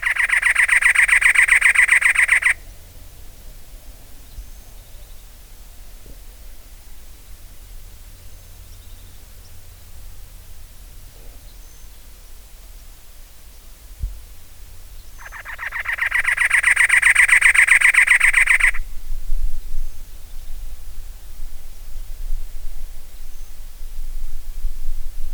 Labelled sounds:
Cactus Wren (Campylorhynchus brunneicapillus)